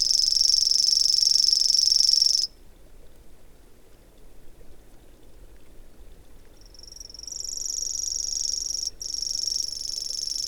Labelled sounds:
Common Grasshopper Warbler (Locustella naevia)
- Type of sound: song